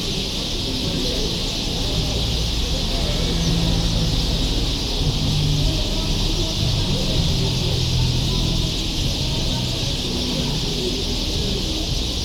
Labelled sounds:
House Sparrow (Passer domesticus)
- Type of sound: song